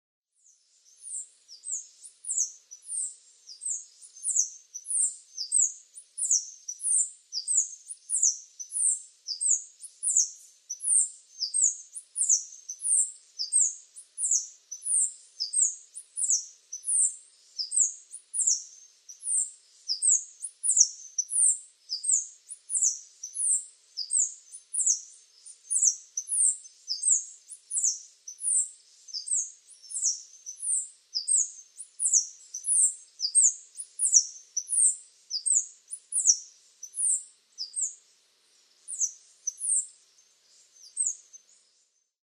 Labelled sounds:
Perija Brushfinch (Arremon perijanus)
- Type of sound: song
- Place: San Antonio area, Perija, Cesar, Colombia
- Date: 2021-11-09 11:30